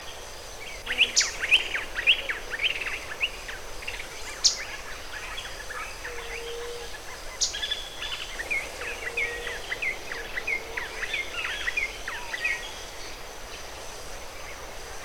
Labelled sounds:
Sclater's Wren (Campylorhynchus humilis)
- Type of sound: song
- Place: Zipolite, Oaxaca, Mexico
- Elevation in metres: 0
- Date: 2001-03-15 07:30
- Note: ID certainty 100%. (Archiv. tape 123 side A track 6 seq. A)